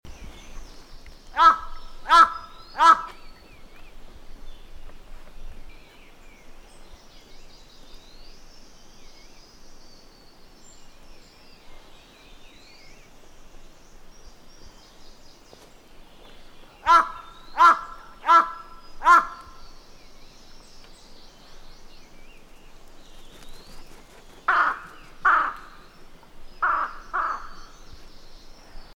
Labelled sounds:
Large-billed Crow (Corvus macrorhynchos)
- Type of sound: call
- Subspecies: colonorum
- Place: Labahe Nature Reserve, Sichuan, China
- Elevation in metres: 2050
- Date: 2012-06-04 07:30